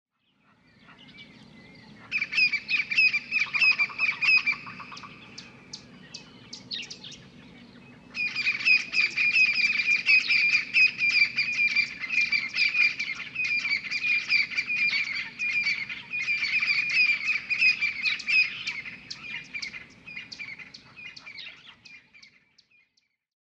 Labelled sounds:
Crested Francolin (Ortygornis sephaena)
- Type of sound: song
- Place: Manyeleti Game Reserve, South Africa
- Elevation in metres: 360
- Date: 2023-08-31 06:30